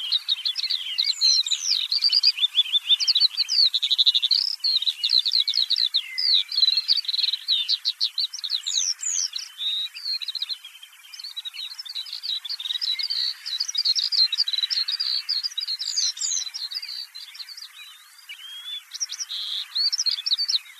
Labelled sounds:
Eurasian Skylark (Alauda arvensis)